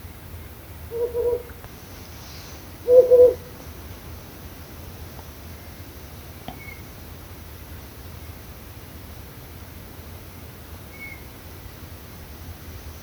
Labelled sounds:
Himalayan Owl (Strix nivicolum)
- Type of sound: call